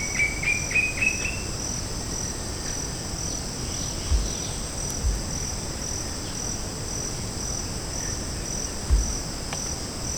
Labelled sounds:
Black Antbird (Cercomacroides serva)
- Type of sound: song